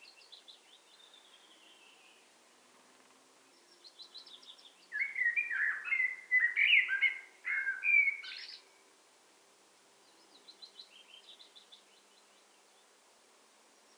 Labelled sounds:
Common Blackbird (Turdus merula)
- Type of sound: song